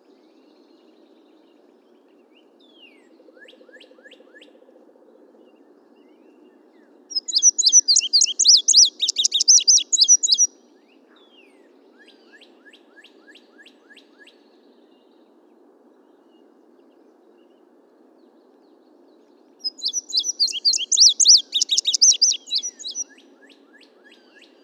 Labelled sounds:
Indigo Bunting (Passerina cyanea)
- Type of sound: song